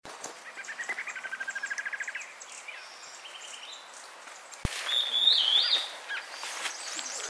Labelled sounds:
Pectoral Antwren (Herpsilochmus pectoralis)
- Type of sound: call, song
- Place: Between Rio Paraguacu and Jaguaquara, Bahia, Brazil
- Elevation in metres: 750
- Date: 2013-01-25 10:00